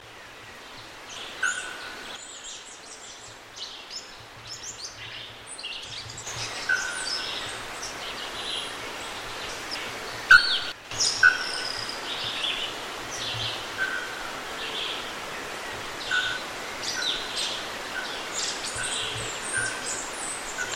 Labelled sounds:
Bare-throated Bellbird (Procnias nudicollis)
- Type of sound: call, song
- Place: Reserva Biológica do Aguaí, Nova Veneza, Santa Catarina, Brazil
- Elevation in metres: 320
- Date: 2013-11-17 14:30